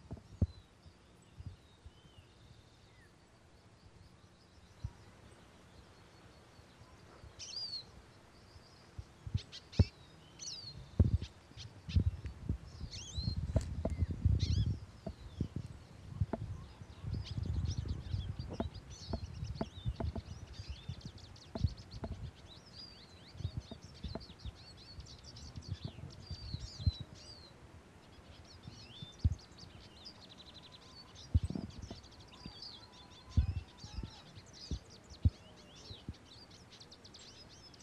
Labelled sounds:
Andean Siskin (Spinus spinescens)
- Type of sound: song